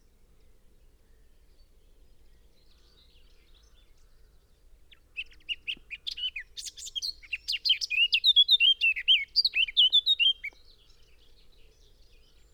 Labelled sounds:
Eurasian Blackcap (Sylvia atricapilla)
- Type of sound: song